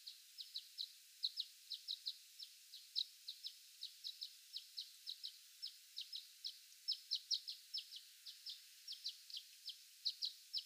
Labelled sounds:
Violet-green Swallow (Tachycineta thalassina)
- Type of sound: flight dawn song